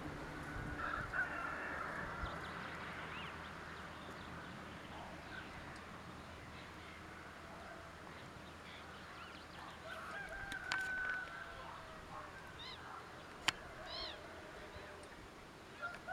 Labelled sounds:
Black-headed Gull (Chroicocephalus ridibundus)